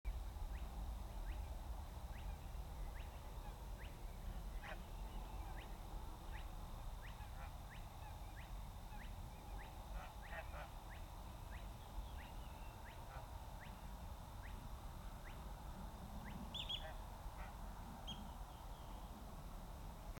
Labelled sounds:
Spotted Crake (Porzana porzana)
- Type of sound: song
- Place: Angarnsjöängen, Vallentuna Municipality, Stockholms län, Sweden
- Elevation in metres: 10
- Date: 2020-05-05 21:25